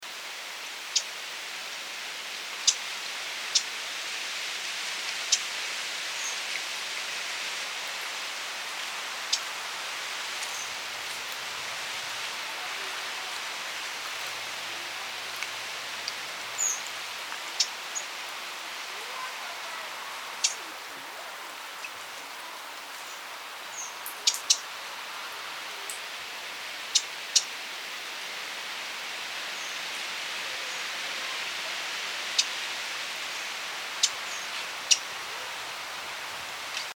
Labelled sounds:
Mediterranean Flycatcher (Muscicapa tyrrhenica)
- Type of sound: call
- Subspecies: balearica
- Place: Gorg Blau, Mallorca, Spain
- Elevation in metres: 750
- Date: 2019-08-09